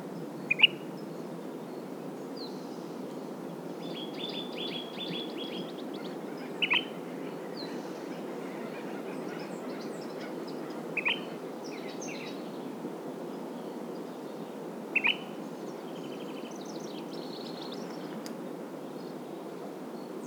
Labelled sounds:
Ash-throated Flycatcher (Myiarchus cinerascens)
- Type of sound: call